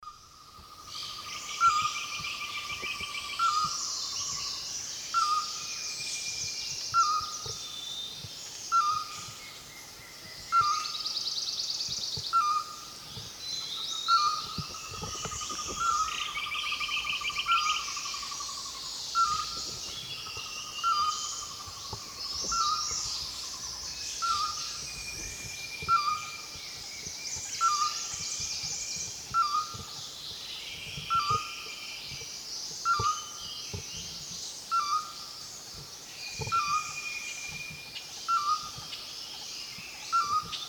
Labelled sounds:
Red-vented Barbet (Psilopogon lagrandieri)
- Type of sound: call, song
- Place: Cuc Phuong National Park, Nho Quan District, Ninh Binh province, Vietnam
- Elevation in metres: 300
- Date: 2013-02-27 00:00